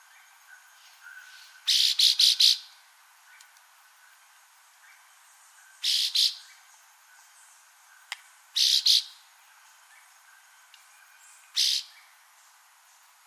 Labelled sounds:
Chestnut-bellied Euphonia (Euphonia pectoralis)
- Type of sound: call
- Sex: male
- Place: Reserva Ecológica de Guapi Açu (REGUA), RJ, Brazil
- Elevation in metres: 30
- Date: 2015-09-18 08:00